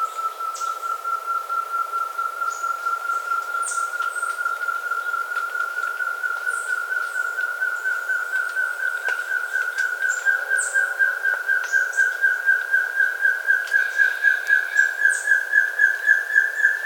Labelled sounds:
Schwartz's Antthrush (Chamaeza turdina)
- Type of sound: song